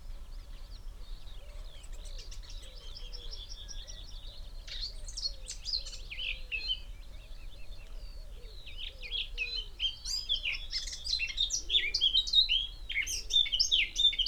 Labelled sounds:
Eurasian Blackcap (Sylvia atricapilla)
- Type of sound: song